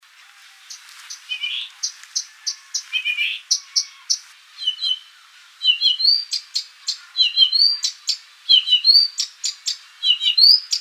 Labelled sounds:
Blyth's Reed Warbler (Acrocephalus dumetorum)
- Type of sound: song
- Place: Hel, Powiat pucki, Pomorskie, Poland
- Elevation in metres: 0
- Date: 2020-06-04 08:15